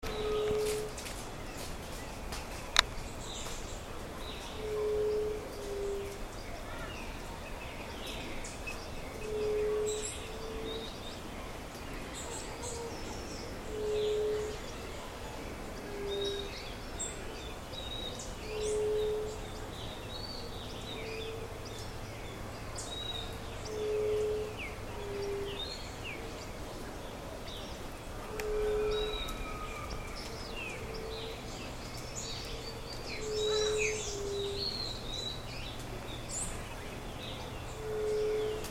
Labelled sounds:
Grey-fronted Dove (Leptotila rufaxilla)
- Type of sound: song
- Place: São Sebastião da Grama, São Paulo, Brazil
- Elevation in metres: 1200
- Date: 2014-08-31 06:30